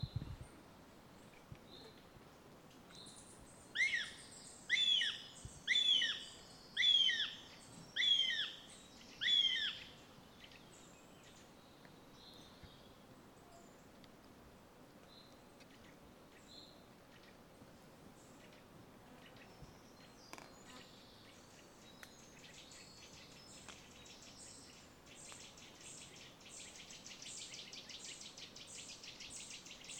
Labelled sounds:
Northern Goshawk (Accipiter gentilis)
- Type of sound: begging call, call
- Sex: female
- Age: juvenile
- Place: Berlin, Berlin, Germany
- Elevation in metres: 40
- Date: 2020-07-19 10:05
- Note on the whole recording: Juvenile female goshawk, observed for several days, each time for more than 30 minutes at the exact same location. Each time same behaviour, begging call, no other goshawks seen. Urban location (exact location undisclosed to protect from poachers)